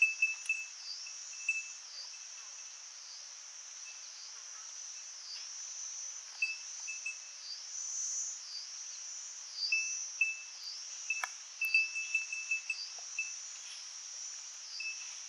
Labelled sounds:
Black-tailed Crake (Zapornia bicolor)
- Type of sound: song